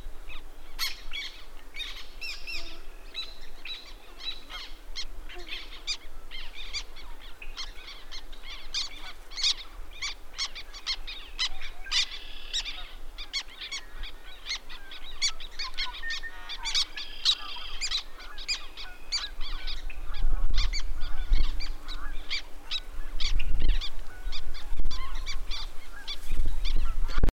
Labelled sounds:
Black Tern (Chlidonias niger)
- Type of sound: call